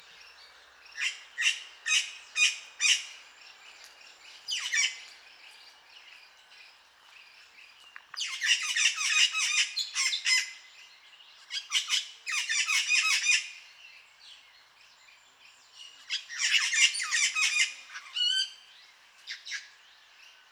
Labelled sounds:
White-fronted Amazon (Amazona albifrons)
- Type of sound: call
- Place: ecoturística las Ninfas La Crucecita, Santa María Huatulco, Oaxaca, Mexico
- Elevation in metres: 30
- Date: 2023-05-18 06:16
- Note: eating in cactus plants